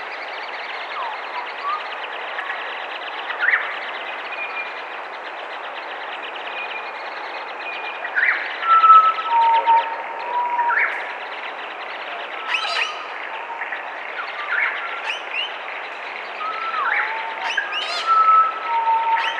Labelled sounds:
Pied Butcherbird (Cracticus nigrogularis)
- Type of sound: song